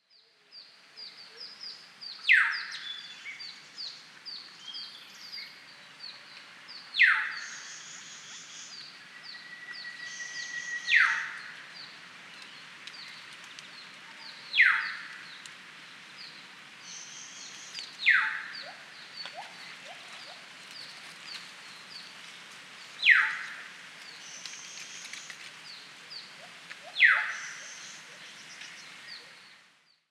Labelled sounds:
Black-hooded Oriole (Oriolus xanthornus)
- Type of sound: call
- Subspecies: xanthornus
- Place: Thikhong Substation, Thung Yai Naresuan Wildlife Sanctuary, Thailand
- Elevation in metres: 800
- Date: 2017-12-09 08:30